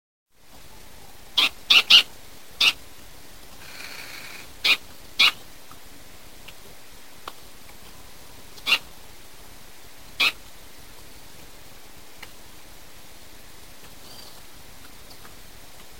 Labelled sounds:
Black-cowled Oriole (Icterus prosthemelas)
- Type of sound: call
- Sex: male
- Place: Paraíso, Cartago, Costa Rica
- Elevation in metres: 1000
- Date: 2015-11-21 02:00
- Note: Recording volume increased. Bird seen perched in a branch feeder eating banana